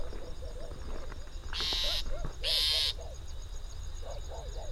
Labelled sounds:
Loggerhead Shrike (Lanius ludovicianus)
- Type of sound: alarm call
- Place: Presa de los carros, Chietla, Puebla, Mexico
- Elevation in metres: 1100
- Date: 2016-07-13 19:30